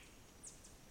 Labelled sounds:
Golden Tanager (Tangara arthus)
- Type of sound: call
- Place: Santa Cecilia, Serrania de San Lucas, Colombia
- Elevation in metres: 1600
- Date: 2010-01-10 14:00
- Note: An earth-shatteringly exciting recording! Or not ... In a mixed species flock, bird seen and identified, gave this short call (the first of the two on the track) as it flew off. The lower note immediately after is of another species